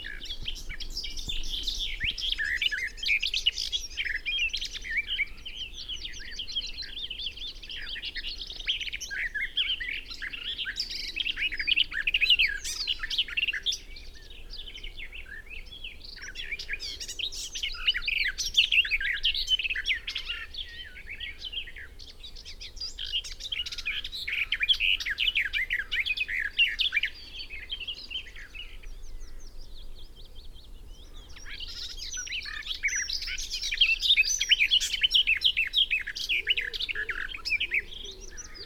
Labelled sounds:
Garden Warbler (Sylvia borin)
- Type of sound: song
- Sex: male
- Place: Ryedale District (near Helperthorpe), North Yorkshire, England, United Kingdom
- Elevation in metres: 80
- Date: 2011-05-21 06:23